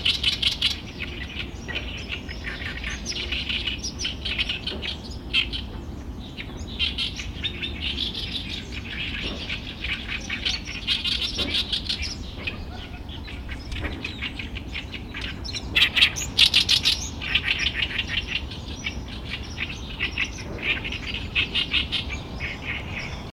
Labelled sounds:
Oriental Reed Warbler (Acrocephalus orientalis)
- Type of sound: song